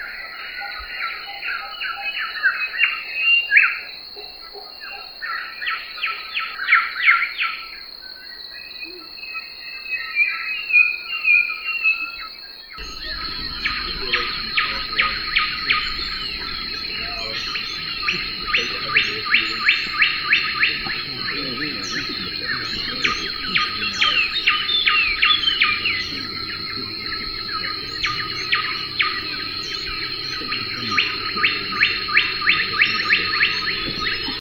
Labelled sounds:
Rusty-breasted Whistler (Pachycephala fulvotincta)
- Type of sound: song